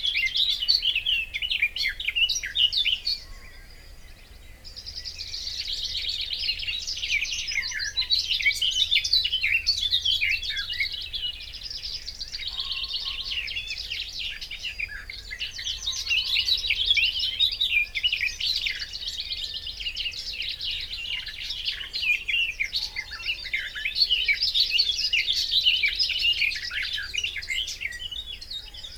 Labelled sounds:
Garden Warbler (Sylvia borin)
- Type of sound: song